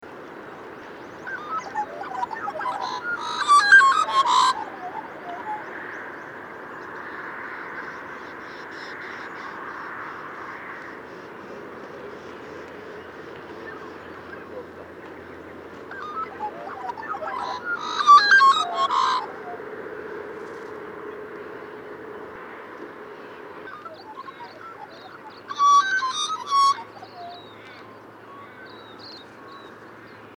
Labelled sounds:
Australian Magpie (Gymnorhina tibicen)
- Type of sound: Song
- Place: Aireys Inlet lighthouse, Anglesea, Victoria, Australia
- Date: 2011-12-31 08:02